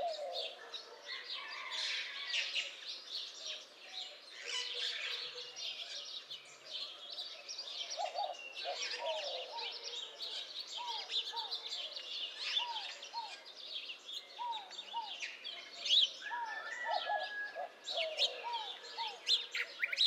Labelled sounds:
Inca Dove (Columbina inca)